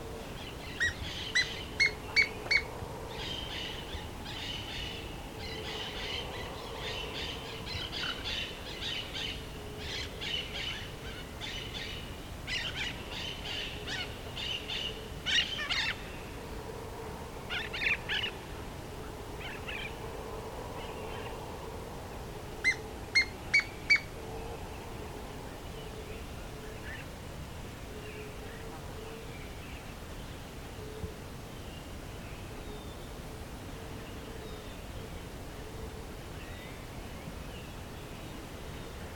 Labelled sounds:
Black-throated Tody-Tyrant (Hemitriccus granadensis)
- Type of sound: song
- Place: San Lorenzo road, Santa Marta mountains, Magdalena, Colombia
- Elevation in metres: 2200
- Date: 2016-04-04 07:00